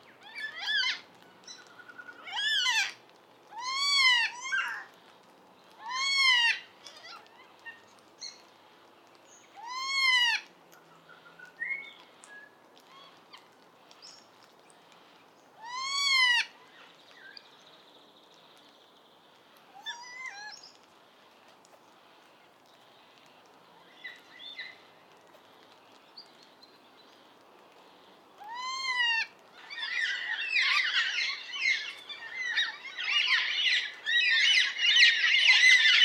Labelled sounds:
Yellow-tailed Black Cockatoo (Zanda funerea)
- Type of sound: flight call, song, subsong
- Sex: female, male
- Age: adult, juvenile
- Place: Happy Valley/Reynella East Wetlands (near Happy Valley), City of Onkaparinga, South Australia, Australia
- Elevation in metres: 110
- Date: 2022-09-05 16:45
- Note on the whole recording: A flock of birds consisting of mostly adults with a few immature birds among the flock. The birds are actively feasting on the abundance of cones on a grove of Casuarina trees . This tree species is classed as invasive at this location and so are steadily being eradicated. The birds are constantly chattering while they break open the hard cones. The soft crackling sounds in the background relates to the cones cracking open. Towards the end of this clip ,the flock suddenly take off with noisy loud calls . Technical information: Recorder: iPhone 12 pro Microphone Rode NTG Video Mic Accessories Dead cat wind sock Original file size 20.22 MB Media notes Noise reduction at 12db with sensitivity at 6.00 and frequency smoothing at level 3.High pass filter at 250hrtz with a roll off12db per octave